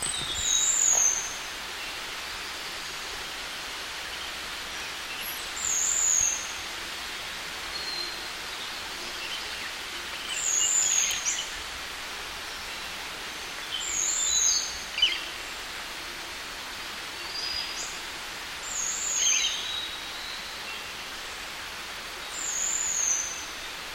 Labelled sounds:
Snowy-browed Flycatcher (Ficedula hyperythra)
- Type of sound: song
- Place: Lore Lindu National Park, Sulawesi, Indonesia
- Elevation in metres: 1900
- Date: 2013-09-30 11:00